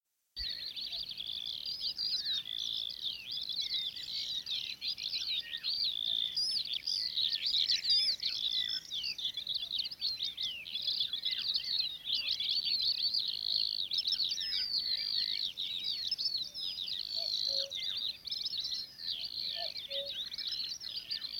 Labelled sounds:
Eurasian Skylark (Alauda arvensis)
- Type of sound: song
- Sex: male
- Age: adult
- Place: Freineda (near Vilar Formoso), Almeida, Guarda District, Portugal
- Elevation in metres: 800
- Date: 2022-05-10 05:30